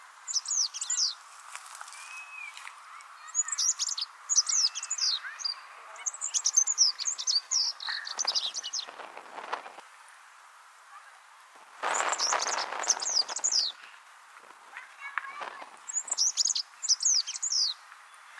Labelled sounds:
Long-tailed Paradise Whydah (Vidua paradisaea)
- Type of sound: song
- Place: Awash National Park, Ethiopia
- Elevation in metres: 1000
- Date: 2018-11-29 03:00
- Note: Single male in breeding plumage singing from top of a small acacia near the entrance